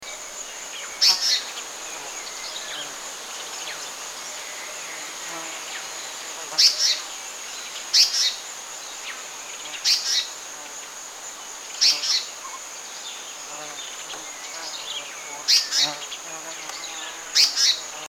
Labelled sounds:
African Paradise Flycatcher (Terpsiphone viridis)
- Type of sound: call
- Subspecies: plumbeiceps
- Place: Liwonde NP southern area, Machinga, Southern Region, Malawi
- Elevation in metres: 480
- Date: 2015-12-06 08:20